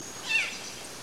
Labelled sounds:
Bronze-winged Woodpecker (Colaptes aeruginosus)
- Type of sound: call
- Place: Cola de Caballo area, Nuevo Leon, Mexico
- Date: 2000-05-29 10:00
- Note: ID certainty 100%. (Archiv. tape 101 side A track 41 seq. A)